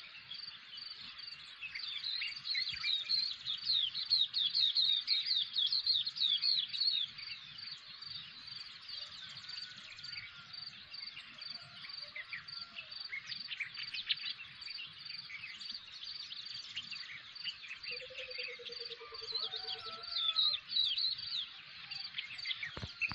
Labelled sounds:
Pale White-eye (Zosterops flavilateralis)
- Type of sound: song